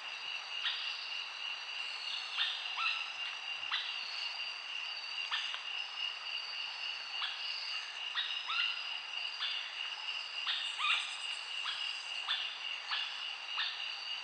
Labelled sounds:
Pernambuco Foliage-gleaner (Automolus lammi)
- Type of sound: call